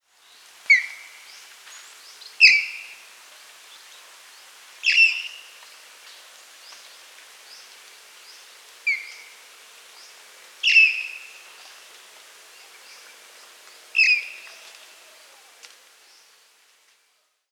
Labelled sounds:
Alexandrine Parakeet (Psittacula eupatria)
- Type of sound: flight call
- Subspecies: avensis
- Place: West end of Oktwin - Paukkhaung Road, Bago Yoma, Bago Region, Myanmar
- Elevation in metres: 240
- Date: 2020-01-09 09:25